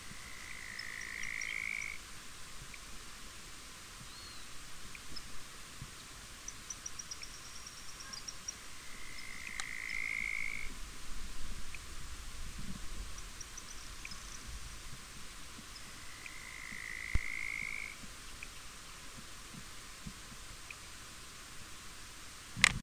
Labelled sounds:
Stripe-headed Antpitta (Grallaria andicolus)
- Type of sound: song